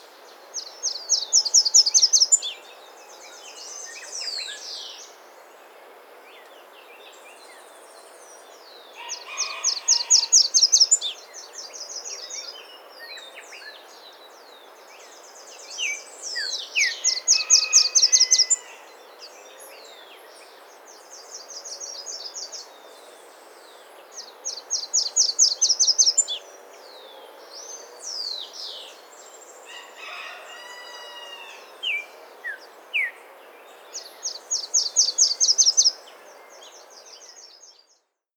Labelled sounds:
Slate-throated Whitestart (Myioborus miniatus)
- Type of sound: song
- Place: Ukuku Rural Lodge, Juntas, Ibague, Tolima, Colombia @ (4.5585, -75.3275), Colombia
- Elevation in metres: 1900
- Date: 2020-07-17 09:00